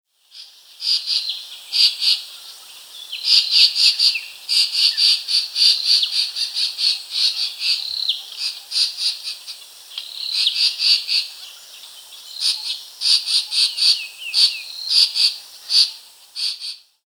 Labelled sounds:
Racket-tailed Treepie (Crypsirina temia)
- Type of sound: call, mobbing snake calls
- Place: Cat Tien National Park, Cochinchina, Vietnam
- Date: 2003-03-03